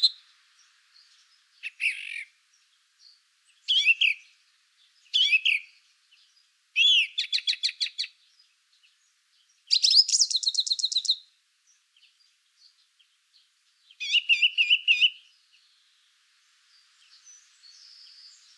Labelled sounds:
Song Thrush (Turdus philomelos)
- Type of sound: song